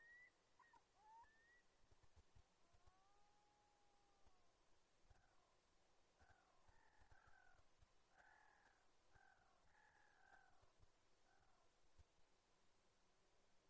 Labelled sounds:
Pacific Loon (Gavia pacifica)
- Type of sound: call